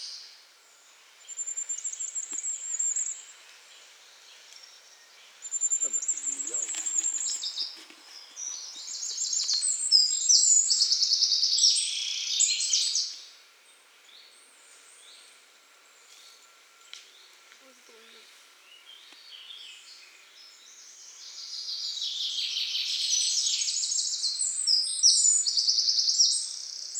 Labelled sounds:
Common Firecrest (Regulus ignicapilla)